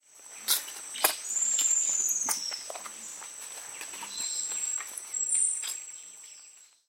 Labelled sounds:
Brown-bellied Stipplethroat (Epinecrophylla gutturalis)
- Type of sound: song
- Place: Montsinéry, sentier du bagne des Annamites, French Guiana
- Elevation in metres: 20
- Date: 2019-08-09 10:30